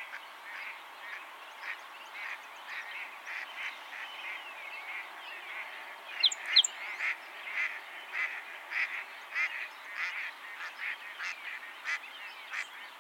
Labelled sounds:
Song Sparrow (Melospiza melodia)
- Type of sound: song